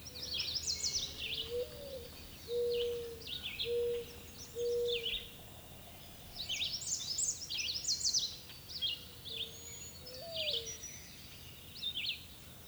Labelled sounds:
Mourning Dove (Zenaida macroura)
- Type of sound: song